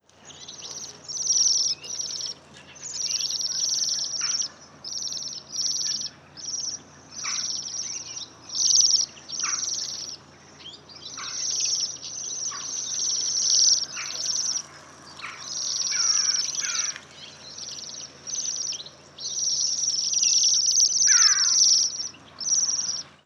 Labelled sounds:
Bohemian Waxwing (Bombycilla garrulus)
- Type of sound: call
- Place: Umeå stad, Västerbottens län, Sweden
- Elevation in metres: 10
- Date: 2021-12-30 13:00